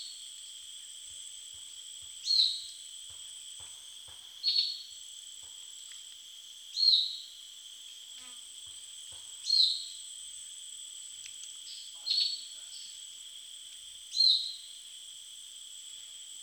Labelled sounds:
Dot-winged Antwren (Microrhopias quixensis)
- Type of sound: song